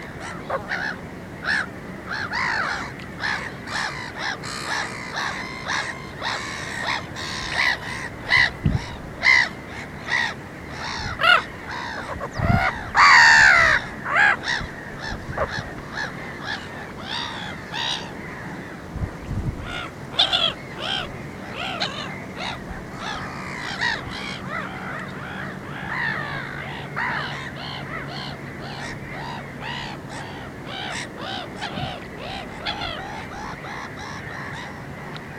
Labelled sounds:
Black-headed Gull (Chroicocephalus ridibundus)
- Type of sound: call